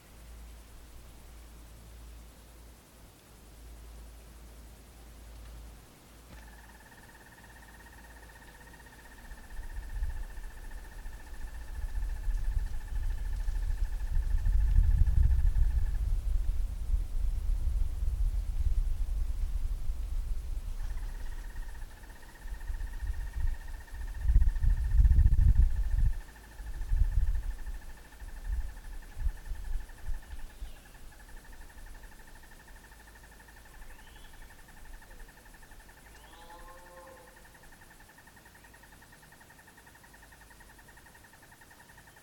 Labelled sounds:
Ash-colored Tapaculo (Myornis senilis)